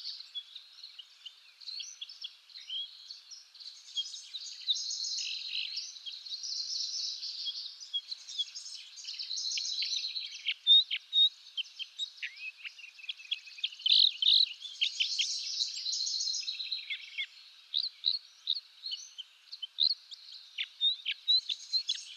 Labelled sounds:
Cassia Crossbill (Loxia sinesciuris)
- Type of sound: call, song
- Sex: male
- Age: adult
- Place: Lower Penstemon CG, South Hills, Idaho, United States
- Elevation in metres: 2000
- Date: 2018-06-13 05:06
- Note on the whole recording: adult male singing from the top of a tall conifer; starting with burry phrases, then some high-pitched notes and more complex songs